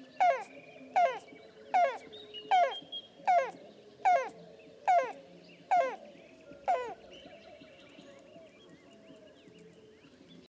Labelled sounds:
Yellow-billed Cuckoo (Coccyzus americanus)
- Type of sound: song